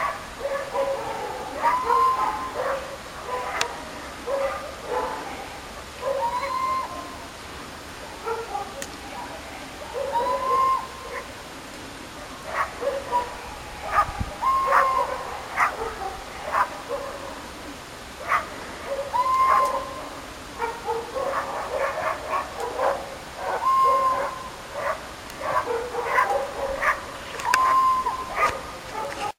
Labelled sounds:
Little Owl (Athene noctua)
- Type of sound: song